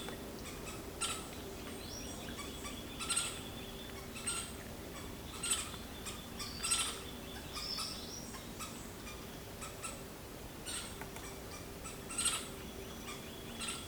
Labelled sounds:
Crimson-crested Woodpecker (Campephilus melanoleucos)
- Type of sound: song